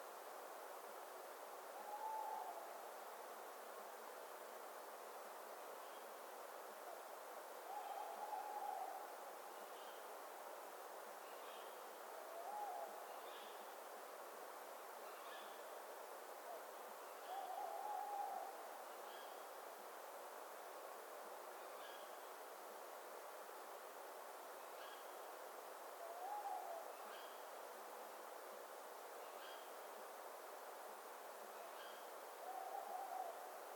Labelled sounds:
Tawny Owl (Strix aluco)
- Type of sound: duet, song
- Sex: female, male
- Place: Gemeinde Spital am Pyhrn (near Wurzeralm), Kirchdorf an der Krems District, Upper Austria, Austria
- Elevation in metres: 950
- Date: 2022-04-24 03:00